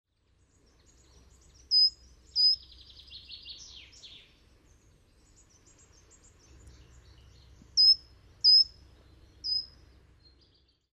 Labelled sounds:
Short-toed Treecreeper (Certhia brachydactyla)
- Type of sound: song
- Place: Kullen, Höganäs Municipality, Skåne län, Sweden
- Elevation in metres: 40
- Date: 2020-04-20 10:00
- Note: Song while feeding high in old oak